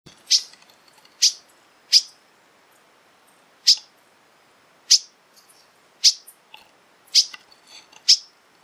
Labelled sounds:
Grey-throated Warbling Finch (Microspingus cabanisi)
- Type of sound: song
- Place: Pousada Caminhos do Caracol, Canela, Rio Grande do Sul, Brazil
- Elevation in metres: 700
- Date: 2018-03-08 11:23